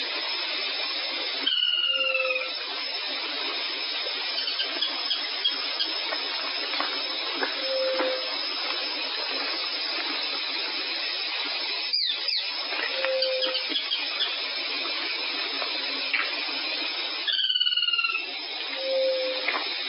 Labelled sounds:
Chestnut-crowned Foliage-gleaner (Automolus rufipileatus)
- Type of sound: song
- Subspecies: consobrinus
- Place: Piamonte, Cauca, Colombia
- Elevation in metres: 242
- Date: 2020-01-28 12:11
- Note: Rastrojo en borde de río